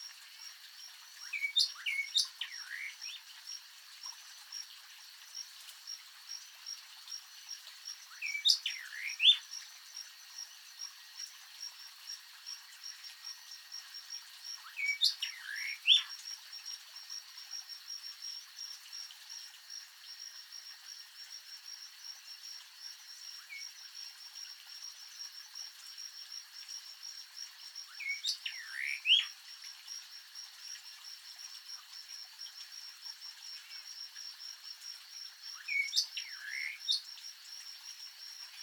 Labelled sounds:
Blue Mockingbird (Melanotis caerulescens)
- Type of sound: song
- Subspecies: caerulescens
- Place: SAn Agustin Etla, Lombriabono, Mexico
- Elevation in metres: 1700
- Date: 2023-06-07 18:54